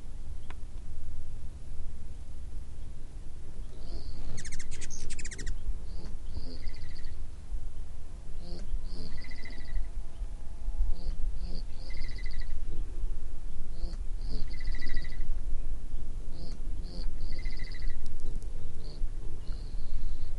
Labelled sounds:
Black-chinned Hummingbird (Archilochus alexandri)
- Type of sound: song